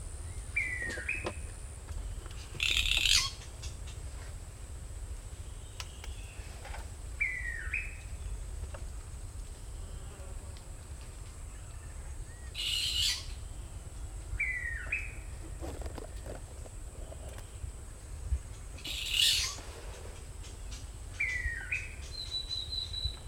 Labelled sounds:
Blue Pitta (Hydrornis cyaneus)
- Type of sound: call
- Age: adult
- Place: Huai Mae Phriang (near Huai Mae Priang), Kaeng Krachan District, Phetchaburi, Thailand
- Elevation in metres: 240
- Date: 2023-06-29 10:35